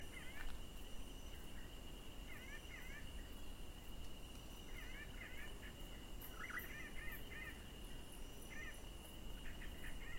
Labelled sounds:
Yellow-browed Camaroptera (Camaroptera superciliaris)
- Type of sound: song
- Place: Parc National du Banco, Ivory Coast
- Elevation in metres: 30
- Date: 2015-09-30 12:30